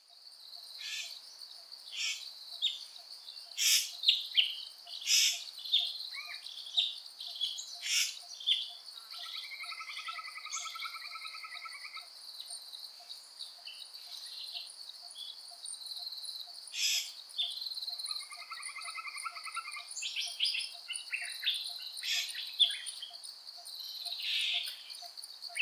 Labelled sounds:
Ashy Drongo (Dicrurus leucophaeus)
- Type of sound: call
- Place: Don Khon, Champasak, Laos
- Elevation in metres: 80
- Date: 2020-10-07 08:30
- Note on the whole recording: 2-3 birds moving through upper story in flooded forest, possibly just one vocalising. Local ssp. probably bondi